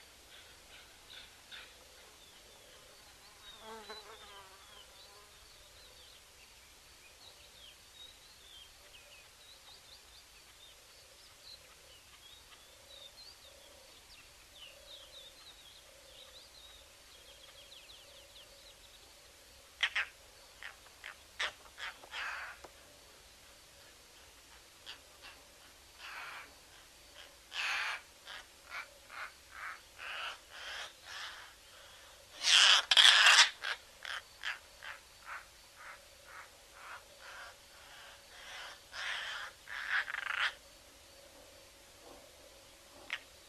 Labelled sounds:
European Roller (Coracias garrulus)